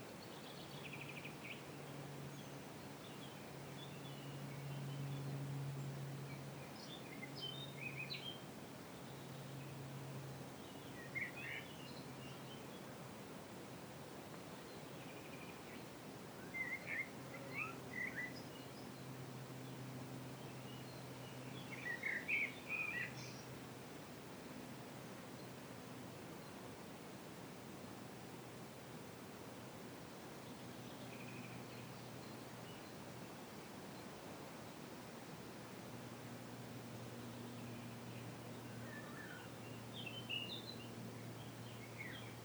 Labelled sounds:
Eurasian Blackcap (Sylvia atricapilla)